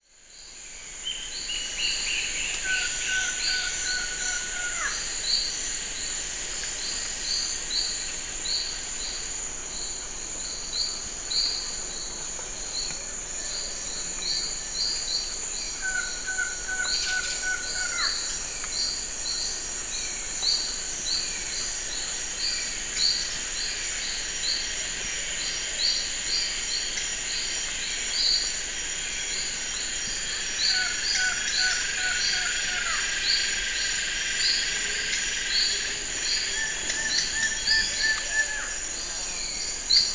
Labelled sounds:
Plain-winged Antshrike (Thamnophilus schistaceus)
- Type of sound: song
- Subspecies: capitalis
- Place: Arutam community, Ecuador
- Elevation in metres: 950
- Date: 2015-02-12 09:30